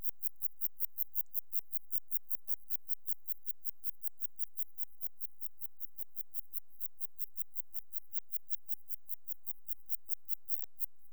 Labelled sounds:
Basque Bush-cricket (Zeuneriana abbreviata)
- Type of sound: calling song